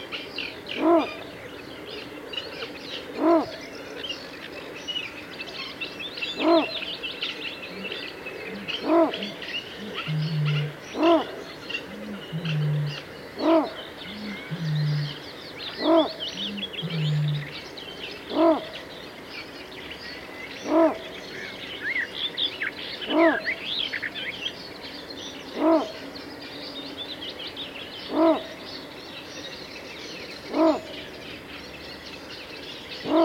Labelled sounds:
Little Bittern (Ixobrychus minutus)
- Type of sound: song